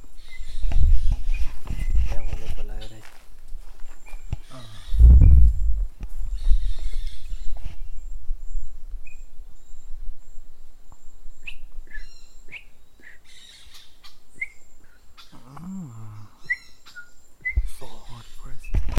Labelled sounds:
Spot-breasted Oriole (Icterus pectoralis)